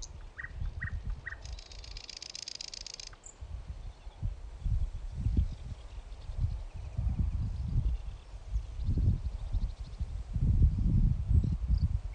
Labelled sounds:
Thrush Nightingale (Luscinia luscinia)
- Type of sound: song